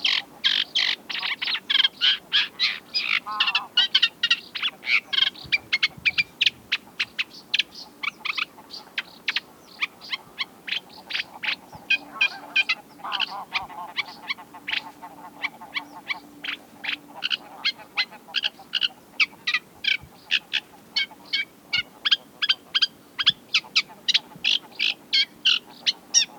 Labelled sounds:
Eurasian Reed Warbler (Acrocephalus scirpaceus)
- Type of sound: song